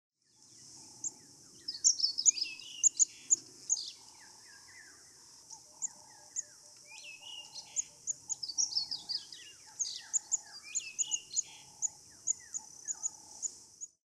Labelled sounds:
Grey Penduline Tit (Anthoscopus caroli)
- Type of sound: call
- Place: Jellis' Farm (Lazy J Ranch), Lusaka, Zambia
- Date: 2016-09-24 08:00